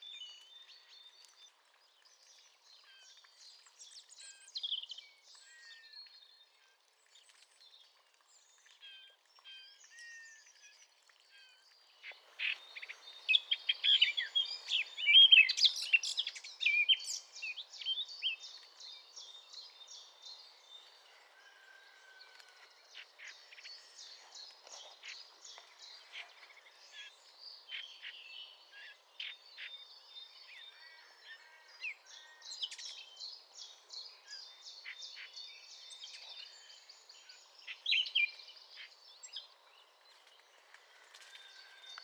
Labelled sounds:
Eurasian Blackcap (Sylvia atricapilla)